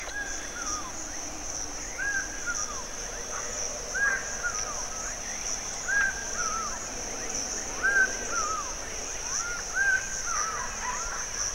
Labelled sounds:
Laughing Falcon (Herpetotheres cachinnans)